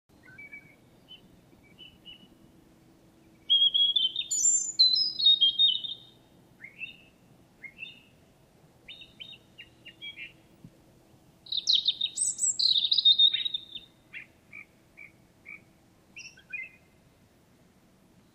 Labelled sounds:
European Robin (Erithacus rubecula)
- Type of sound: song
- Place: Oder-Spree (near Spreenhagen), Brandenburg, Germany
- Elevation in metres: 40
- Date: 2019-03-24 05:03